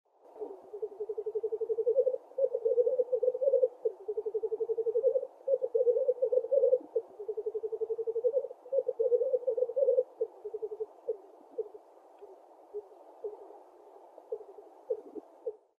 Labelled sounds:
Black Grouse (Lyrurus tetrix)
- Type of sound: lekking in winter
- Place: Biebrza Marshes, Poland
- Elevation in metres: 120
- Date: 2018-02-11 07:30
- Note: Male displaying on a cold windless day, about 2 weeks before the actual lekking season